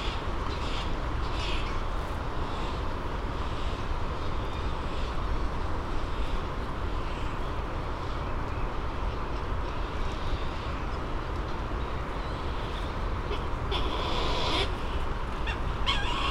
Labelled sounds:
Bonin Petrel (Pterodroma hypoleuca)